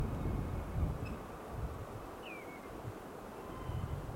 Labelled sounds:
Common Redshank (Tringa totanus)
- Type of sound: call, flight call, nocturnal flight call
- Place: Filey, North Yorkshire, England, United Kingdom
- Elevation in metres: 40
- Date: 2021-04-27 00:50